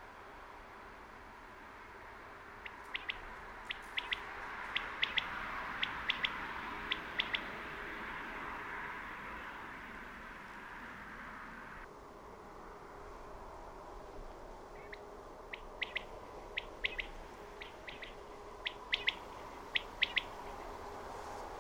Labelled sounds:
Common Quail (Coturnix coturnix)
- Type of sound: song